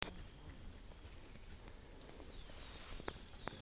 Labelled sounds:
Santa Marta Brushfinch (Atlapetes melanocephalus)
- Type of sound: song
- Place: RNA El Dorado, Sierra de Santa Marta, Magdalena, Colombia
- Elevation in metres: 1800